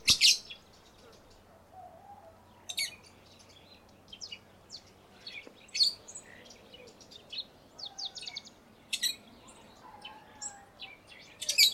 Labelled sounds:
Fischer's Lovebird (Agapornis fischeri)
- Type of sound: song
- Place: Lake Elementaita, Kenya
- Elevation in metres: 1800
- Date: 2015-06-26 09:30